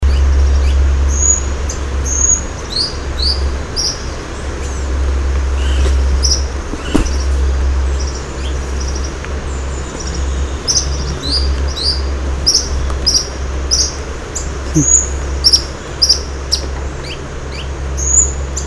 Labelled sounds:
Scaly-breasted Hummingbird (Phaeochroa cuvierii)
- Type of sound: song
- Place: Chilamate, Sarapiquí, Heredia, Costa Rica
- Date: 2010-06-20 6:00